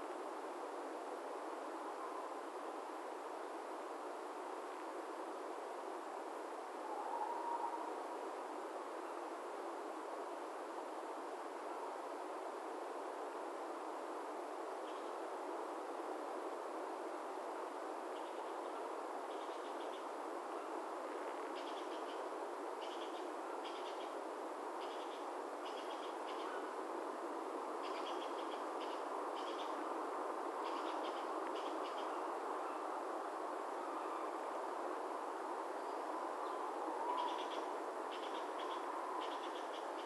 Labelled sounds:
Tawny Owl (Strix aluco)
- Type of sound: call